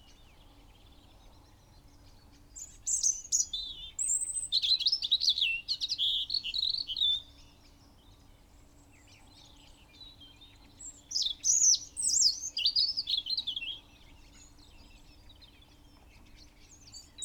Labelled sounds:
European Robin (Erithacus rubecula)
- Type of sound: song